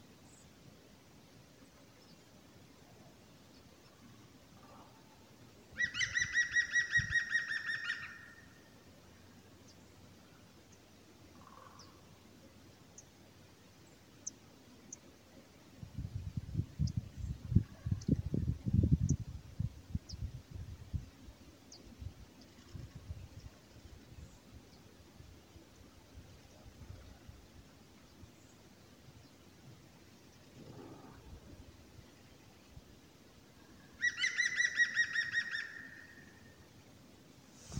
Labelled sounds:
European Green Woodpecker (Picus viridis)
- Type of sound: song